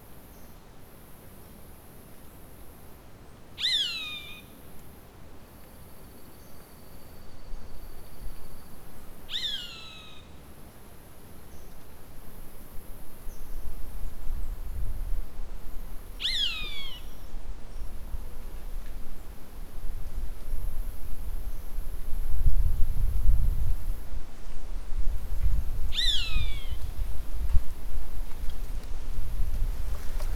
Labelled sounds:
Roadside Hawk (Rupornis magnirostris)
- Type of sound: song